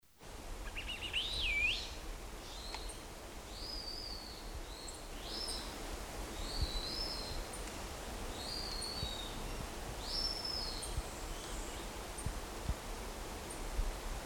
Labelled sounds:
Dusky Piha (Lipaugus fuscocinereus)
- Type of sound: song
- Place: Finca La Selva (Quebrada San Jose), sobre Toche, Cajamarca, Tolima, Colombia
- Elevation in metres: 2600
- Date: 1998-07-15 07:51